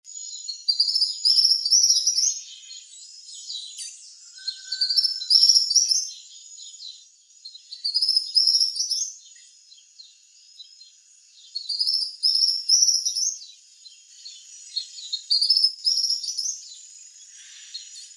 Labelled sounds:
Tropical Kingbird (Tyrannus melancholicus)
- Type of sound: dawn song
- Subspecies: melancholicus
- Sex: male
- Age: adult
- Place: Riberalta, Vaca Diez, Departamento del Beni, Bolivia
- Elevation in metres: 150
- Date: 2023-10-21 05:27
- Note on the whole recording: dawn song along a city street